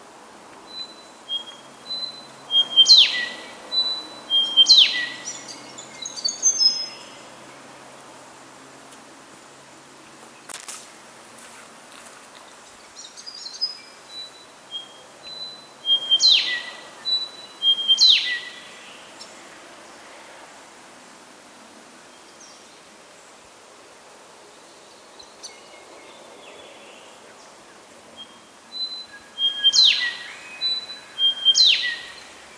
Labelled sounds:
Pilotbird (Pycnoptilus floccosus)
- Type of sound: song
- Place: Pierces Pass, New South Wales, Australia
- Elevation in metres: 950
- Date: 2014-11-20 06:50